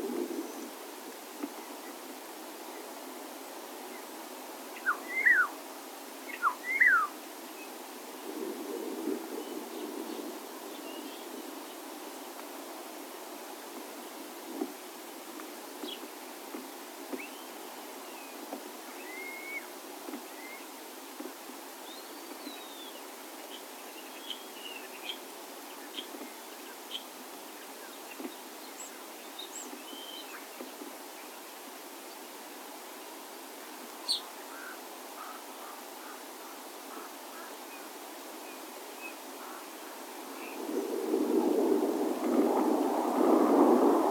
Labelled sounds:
Common Starling (Sturnus vulgaris)